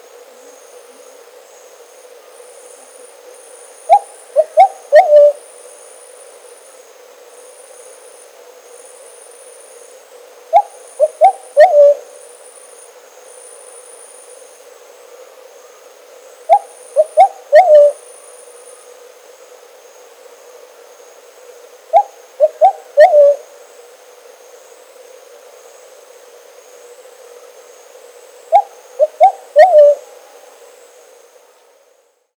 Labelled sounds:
Plumbeous Pigeon (Patagioenas plumbea)
- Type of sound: song